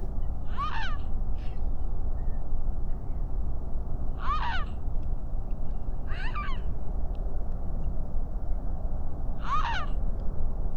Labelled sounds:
Mute Swan (Cygnus olor)
- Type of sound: call
- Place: Arrondissement du Havre (near Sandouville), Seine-Maritime, Normandy, France
- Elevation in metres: 0
- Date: 2023-12-14 14:27